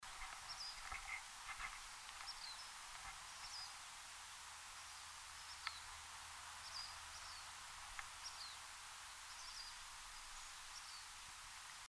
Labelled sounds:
Black Phoebe (Sayornis nigricans)
- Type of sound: song
- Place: Oceano Campground, Pismo State Beach, California, United States
- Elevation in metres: 0
- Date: 2016-08-24 06:00
- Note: Heard at sun rise, I think it's a Barn Owl but need confirmation. Editing: High-pass filter, cutoff frequency 1kHz, some amplification. Equipment: Olympus WS-822 digital recorder with Audio-technica ATR 6550 shotgun